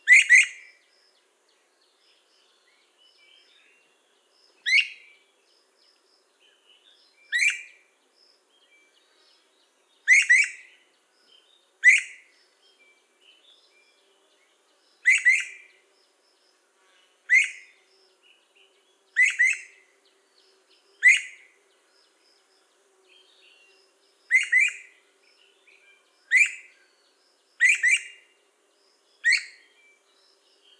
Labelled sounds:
Greater Necklaced Laughingthrush (Pterorhinus pectoralis)
- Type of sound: call